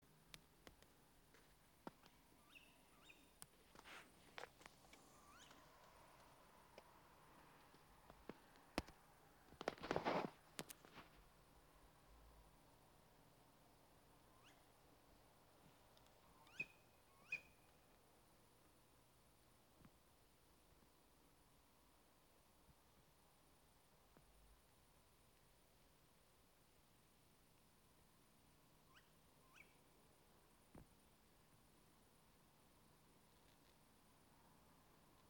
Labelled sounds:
Tawny Owl (Strix aluco)
- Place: Zuidlaren, Groningerstraat 34 (near Zuidlaren), Tynaarlo, Drenthe, Netherlands
- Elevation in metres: 0
- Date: 2021-09-08 23:11